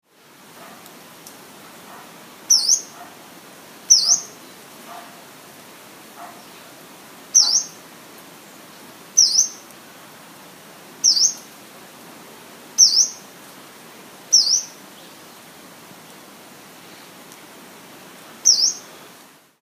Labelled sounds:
Yellow-browed Warbler (Phylloscopus inornatus)
- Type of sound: call
- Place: Hoswick, Shetland Islands, Scotland, United Kingdom
- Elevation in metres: 20
- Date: 2016-09-22 17:30